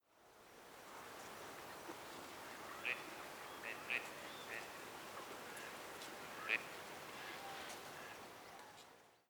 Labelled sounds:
Gadwall (Mareca strepera)
- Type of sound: call
- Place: Gmina Milicz (near Ruda Sułowska), milicki, Województwo dolnośląskie, Poland
- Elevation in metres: 100
- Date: 2020-10-24 09:20
- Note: Fish ponds, ME 66, ZOOM H5